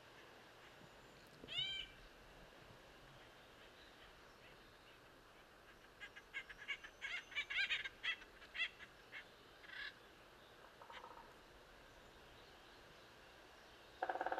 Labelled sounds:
Acorn Woodpecker (Melanerpes formicivorus)